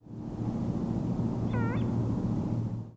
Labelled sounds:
Great Horned Owl (Bubo virginianus)
- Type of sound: call
- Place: Solvang, Santa Barbara County, California, United States
- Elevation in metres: 180
- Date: 2019-10-13 05:30